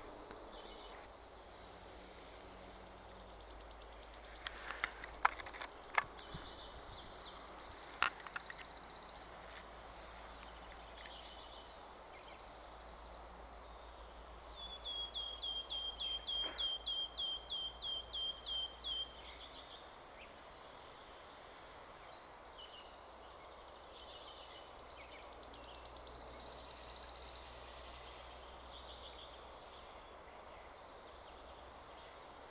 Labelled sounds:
Wood Warbler (Phylloscopus sibilatrix)
- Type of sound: song